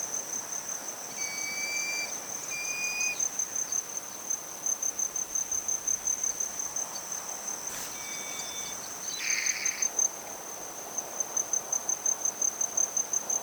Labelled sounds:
Whistling Heron (Syrigma sibilatrix)
- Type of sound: call, flight call
- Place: Jaguaruna, Santa Catarina, Brazil
- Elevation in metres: 10
- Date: 2016-03-19 07:30